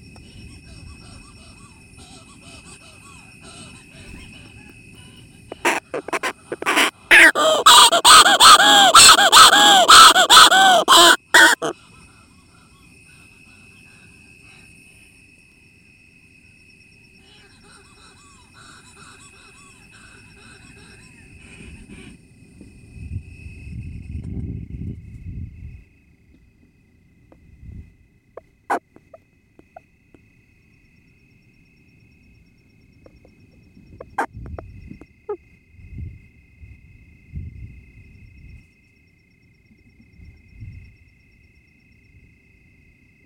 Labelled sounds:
Townsend's Shearwater (Puffinus auricularis)
- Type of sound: call